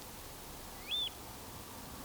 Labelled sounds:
Eurasian Oystercatcher (Haematopus ostralegus)
- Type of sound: nocturnal flight call
- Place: Davron, Yvelines, Île-de-France, France
- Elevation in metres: 110
- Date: 2021-08-27 02:30
- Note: Id certainty 80%